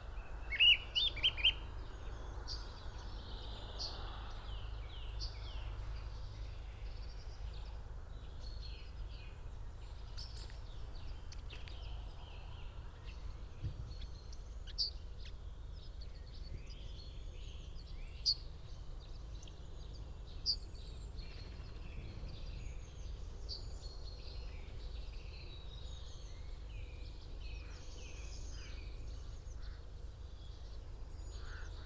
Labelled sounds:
Mistle Thrush (Turdus viscivorus)
- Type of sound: song